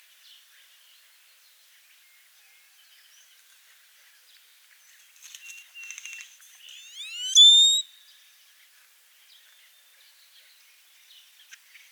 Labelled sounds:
Great-tailed Grackle (Quiscalus mexicanus)
- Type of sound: song
- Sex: male
- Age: adult
- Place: Tláhuac (near Ciudad de México), Ciudad de México, Mexico
- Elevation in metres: 2200
- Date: 2020-07-12 07:30